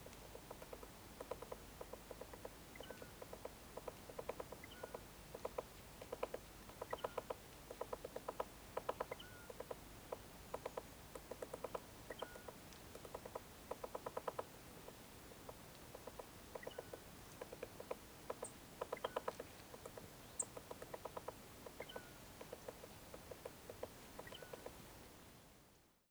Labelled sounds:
Lesser Spotted Woodpecker (Dryobates minor)
- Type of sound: Pecking at a tree trunk